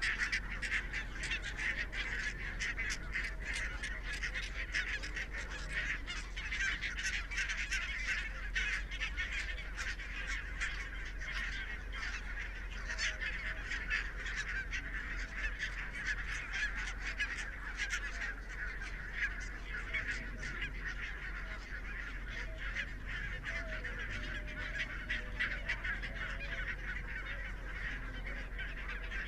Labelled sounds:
Barnacle Goose (Branta leucopsis)